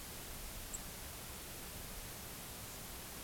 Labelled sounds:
Song Thrush (Turdus philomelos)
- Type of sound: call, flight call, nocturnal flight call
- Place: Arrondissement de Saumur (near Parnay), Maine-et-Loire, Pays de la Loire, France
- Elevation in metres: 30
- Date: 2023-10-05 03:21
- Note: Bird ?